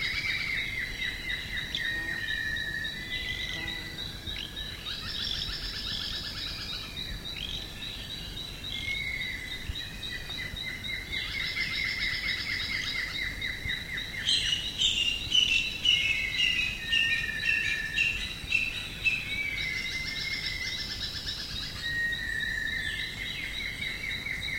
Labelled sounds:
Rufous-tailed Foliage-gleaner (Anabacerthia ruficaudata)
- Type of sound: song